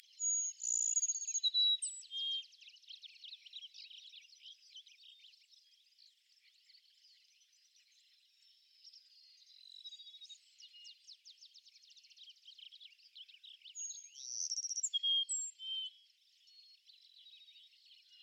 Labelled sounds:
Cassin's Sparrow (Peucaea cassinii)
- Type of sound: song
- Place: Green Valley, Pima County, Arizona, United States
- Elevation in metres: 1300
- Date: 2019-08-03 05:36